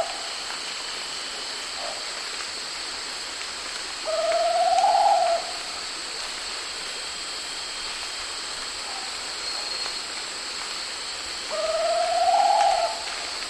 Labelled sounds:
Large Frogmouth (Batrachostomus auritus)